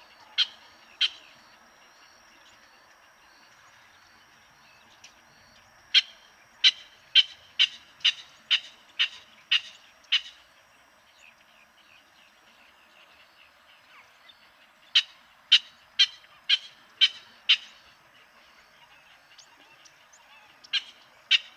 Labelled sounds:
King Rail (Rallus elegans)
- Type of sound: call